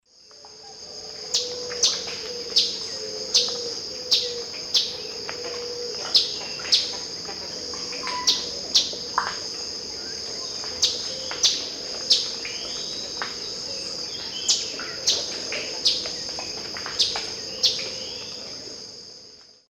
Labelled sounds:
Mangrove Warbler (Setophaga petechia)
- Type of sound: call
- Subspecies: peruviana
- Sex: female
- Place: Manabí: S of San Vicente, Ecuador
- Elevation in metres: 0